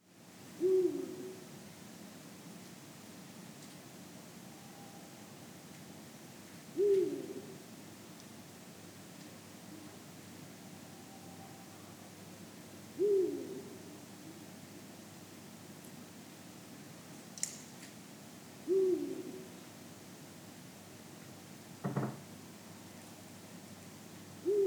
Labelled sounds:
Eurasian Eagle-Owl (Bubo bubo)
- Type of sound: song
- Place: Cordes-sur-Ciel, Tarn, Occitanie, France
- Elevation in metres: 280
- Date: 2020-11-17 21:55